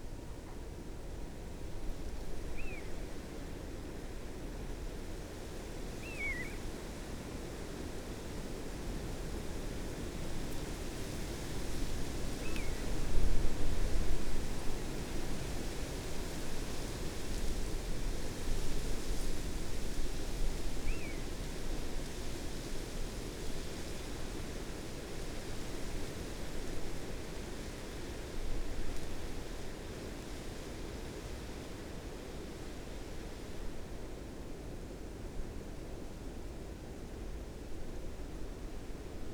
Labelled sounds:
Common Buzzard (Buteo buteo)
- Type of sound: call, flight call
- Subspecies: buteo
- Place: Ryedale District (near West Lutton), North Yorkshire, England, United Kingdom
- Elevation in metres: 90
- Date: 2021-10-27 07:55